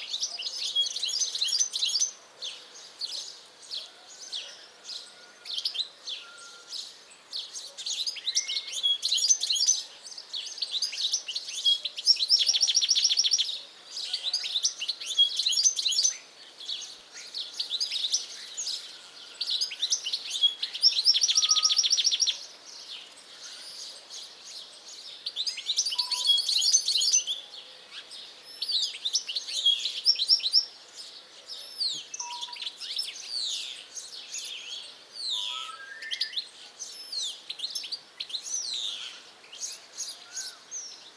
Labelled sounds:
European Goldfinch (Carduelis carduelis)
- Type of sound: song